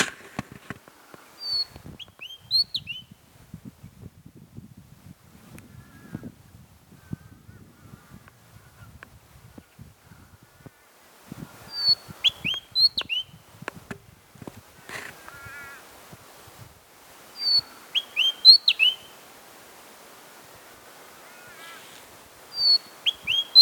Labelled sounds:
Western Bristlebird (Dasyornis longirostris)
- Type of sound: song
- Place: Arpenteur Nature Reserve, Cheynes Beach, Western Australia, Australia
- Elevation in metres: 30
- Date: 2016-10-18 07:00
- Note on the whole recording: Bird singing close by and visible for much of the time during which I made three recordings. It was missing the remiges of its left wing, the new incoming feathers with long sheaths. Right wing was fully feathered. Singing in both dead and live shrubs in heath, up to 1 m above ground